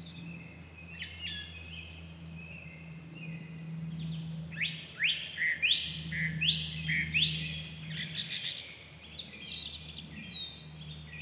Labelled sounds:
Song Thrush (Turdus philomelos)
- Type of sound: song